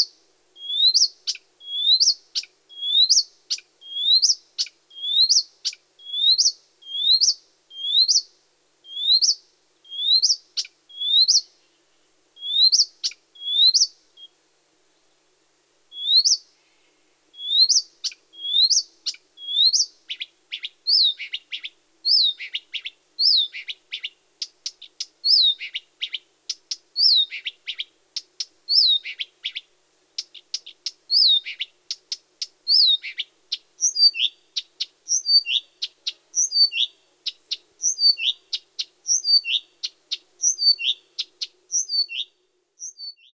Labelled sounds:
Blyth's Reed Warbler (Acrocephalus dumetorum)
- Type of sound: song